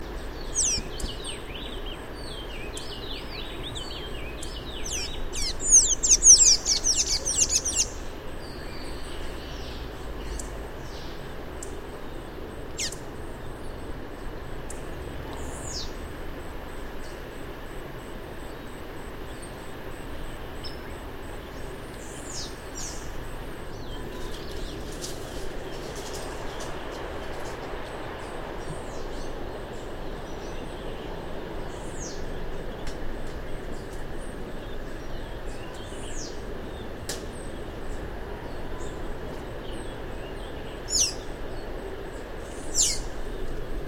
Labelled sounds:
Blue-grey Tanager (Thraupis episcopus)
- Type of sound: call
- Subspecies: episcopus
- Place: Mecayapan, Mecayapan, Veracruz, Mexico
- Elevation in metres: 320
- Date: 2017-06-26 19:00